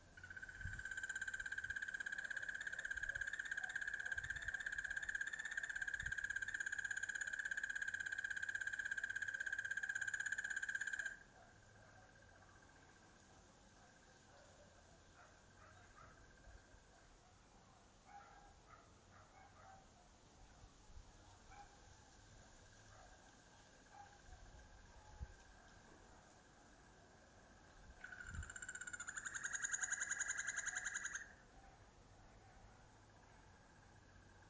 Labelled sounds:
Crested Barbet (Trachyphonus vaillantii)
- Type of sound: call